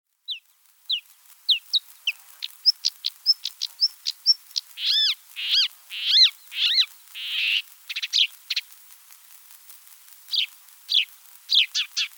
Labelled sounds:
Marsh Warbler (Acrocephalus palustris)
- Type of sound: song
- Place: Bouverans, Doubs, Franche-Comté, France
- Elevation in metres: 850
- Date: 1984-07-07 10:00